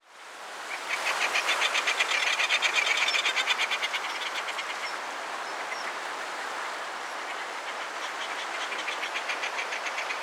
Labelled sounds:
Inca Tern (Larosterna inca)
- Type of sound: song
- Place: Borgoños - Breasillos (near Concón), Valparaiso, Valparaíso, Chile
- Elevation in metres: 30
- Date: 2024-02-25 18:30